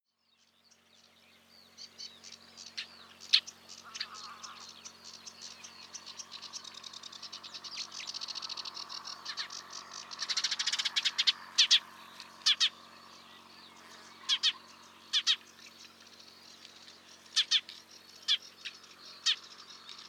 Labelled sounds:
Eurasian Tree Sparrow (Passer montanus)
- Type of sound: call
- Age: adult
- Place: Karcag, Karcag District, Jász-Nagykun-Szolnok, Hungary
- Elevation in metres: 80
- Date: 2021-07-06 5:11